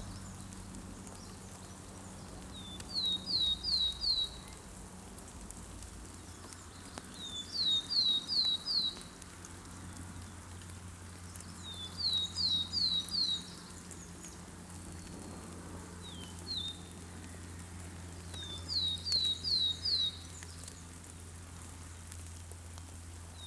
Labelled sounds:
Willow Tit (Poecile montanus)